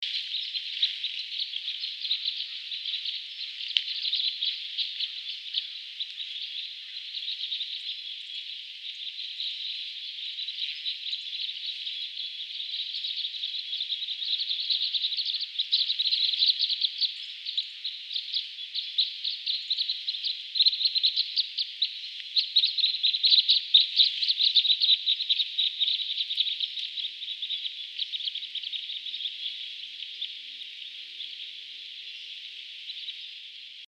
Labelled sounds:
Red Crossbill (Loxia curvirostra)
- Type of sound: call
- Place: Summerhill (near Moravia), Cayuga County, New York, United States
- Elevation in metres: 500
- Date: 2020-11-10 11:30